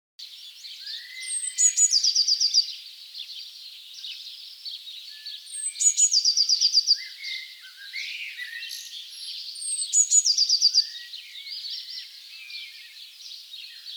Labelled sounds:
Eurasian Blue Tit (Cyanistes caeruleus)
- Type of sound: song
- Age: adult
- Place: Hagenheim (Hofstetten), Landsberg am Lech, Oberbayern, Bayern, Germany
- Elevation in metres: 650
- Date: 2012-04-29 05:40